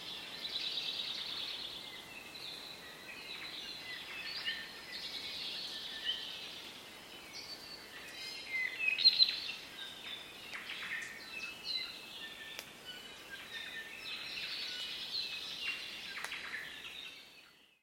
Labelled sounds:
Hawaii Creeper (Loxops mana)